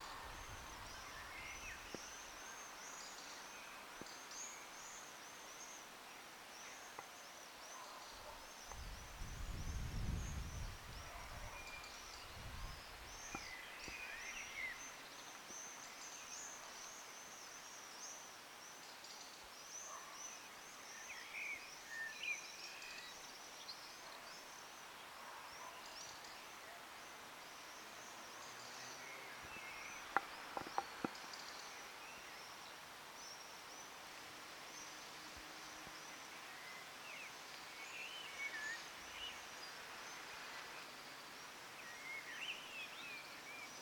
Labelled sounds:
Common Swift (Apus apus)
- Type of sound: call, flight call
- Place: Great Britain (near Wallington), Greater London, England, United Kingdom
- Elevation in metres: 80
- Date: 2020-06-24 22:00